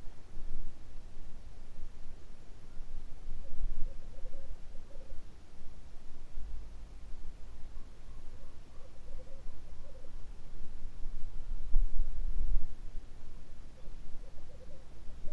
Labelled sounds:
Black Grouse (Lyrurus tetrix)